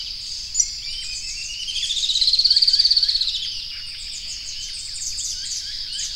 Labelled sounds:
Olivaceous Woodcreeper (Sittasomus griseicapillus)
- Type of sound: song
- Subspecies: griseus
- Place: Casa Maria, Carabobo, Venezuela
- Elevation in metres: 700
- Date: 2003-07-23 06:00
- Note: ID certainty 100%. (Archiv. tape 171 side B track 5 seq. A)